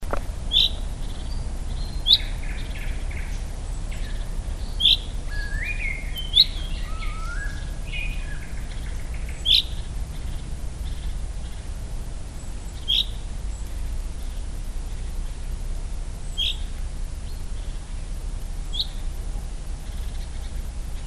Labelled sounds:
Common Chaffinch (Fringilla coelebs)
- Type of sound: call
- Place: Siikalahti, Finland
- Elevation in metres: 70
- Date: 2013-05-07 16:00